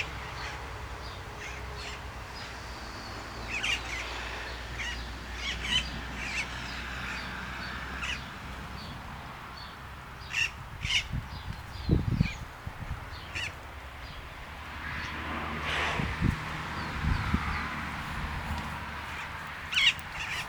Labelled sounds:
Slender-billed Parakeet (Enicognathus leptorhynchus)